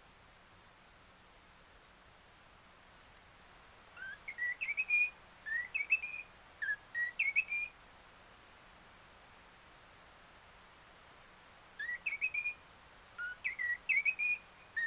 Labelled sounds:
Munchique Wood Wren (Henicorhina negreti)
- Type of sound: song